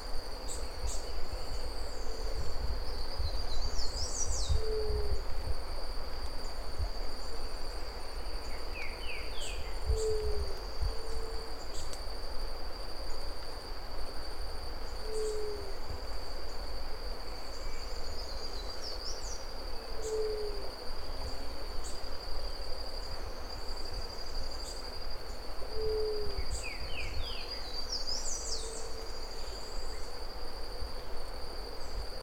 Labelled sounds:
Grey-fronted Dove (Leptotila rufaxilla)
- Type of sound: song